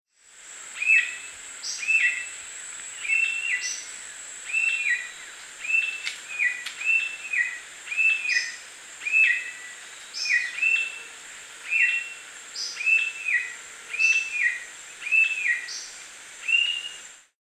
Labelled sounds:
Bluish-fronted Jacamar (Galbula cyanescens)
- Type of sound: call
- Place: Peruvian side of R’o Javar’ near Reserva Natural Palmar’, Loreto, Peru
- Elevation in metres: 50
- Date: 2010-08-06 16:00